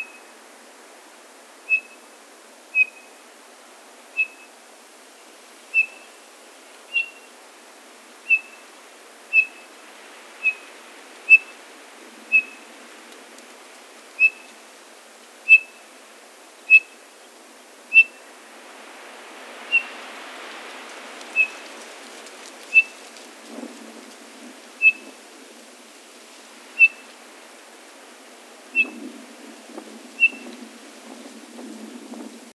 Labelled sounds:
Townsend's Solitaire (Myadestes townsendi)
- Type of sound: call